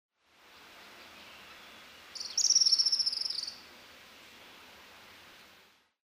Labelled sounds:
Tropical Kingbird (Tyrannus melancholicus)
- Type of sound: call
- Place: by bridge on Bridge Road, Tubac, Arizona, United States
- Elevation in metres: 950
- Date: 2015-05-06 06:54
- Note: not seen calling, on top of large cottonwood tree